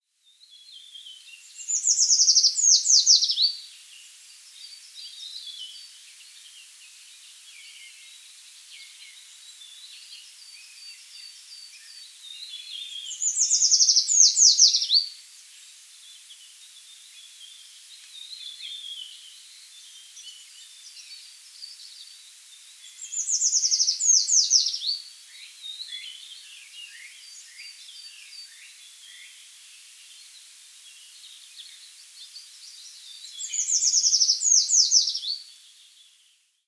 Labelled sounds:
Eurasian Treecreeper (Certhia familiaris)
- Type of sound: song
- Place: Levanger, Levanger, Nord-Trøndelag, Norway
- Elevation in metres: 20
- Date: 2015-04-19 19:00